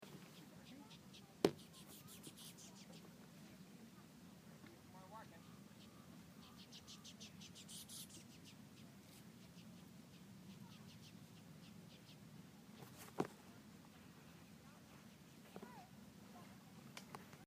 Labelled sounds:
Common Yellowthroat (Geothlypis trichas)
- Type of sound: begging call, call
- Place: Poway, San Diego County, California, United States
- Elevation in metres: 320
- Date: 2016-07-28 16:52